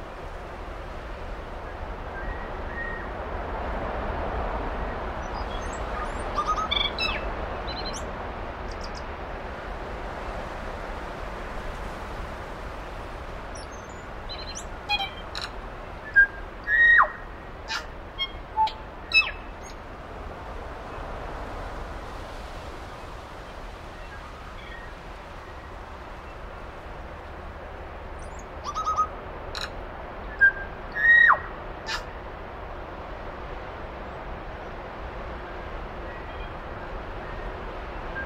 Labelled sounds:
Tui (Prosthemadera novaeseelandiae)
- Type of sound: song